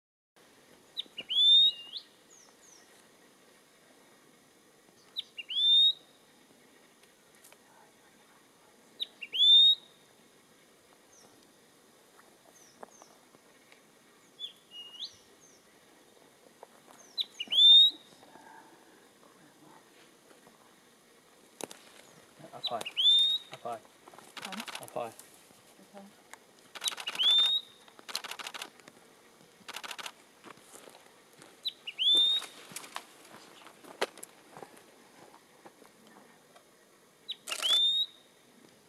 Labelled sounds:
Southern Scrub Robin (Drymodes brunneopygia)
- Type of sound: song
- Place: Yaapeet, Yarriambiack Shire, Victoria, Australia
- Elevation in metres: 80
- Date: 2022-03-12 08:47